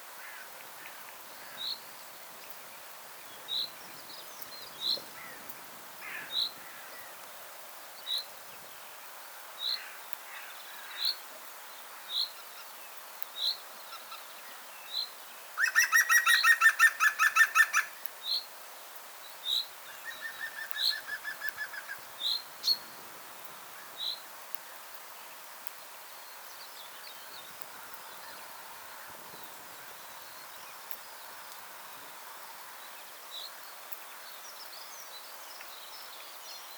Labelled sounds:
Common Chaffinch (Fringilla coelebs)